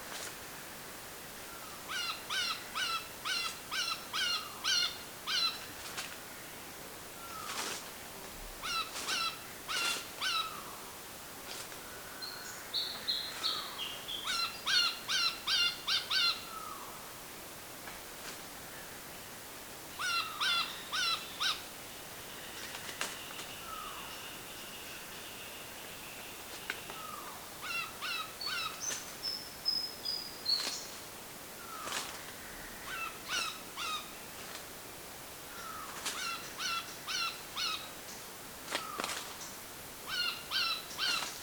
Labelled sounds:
Shelley's Greenbul (Arizelocichla masukuensis)
- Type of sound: call